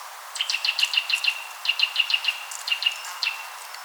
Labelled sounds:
Eurasian Nuthatch (Sitta europaea)
- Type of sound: call
- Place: Baikal Ringing Station, Tankhoy, Irkutsk, Russian Federation
- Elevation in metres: 440
- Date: 2018-05-30 15:14